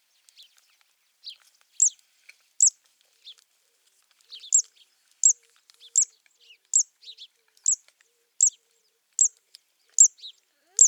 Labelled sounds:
Zitting Cisticola (Cisticola juncidis)
- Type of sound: song